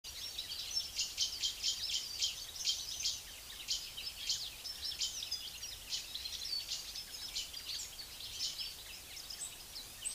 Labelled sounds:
Cetti's Warbler (Cettia cetti)
- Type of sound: song
- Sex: male
- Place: arroyo algarbe, hinojos, huelva, andalucía, Spain
- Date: 2016-01-14